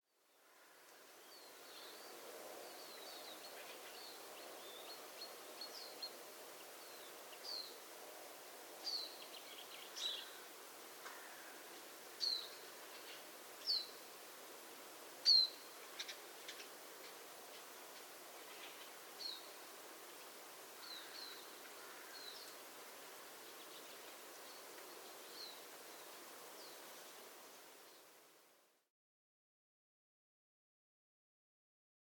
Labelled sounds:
Eurasian Siskin (Spinus spinus)
- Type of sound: call, flight call
- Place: Hällögern; Västerbotten, Sweden
- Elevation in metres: 20
- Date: 2021-09-25 07:00